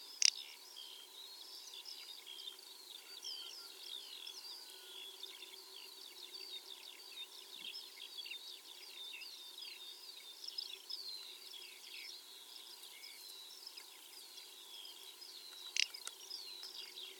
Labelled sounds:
Little Bustard (Tetrax tetrax)
- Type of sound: song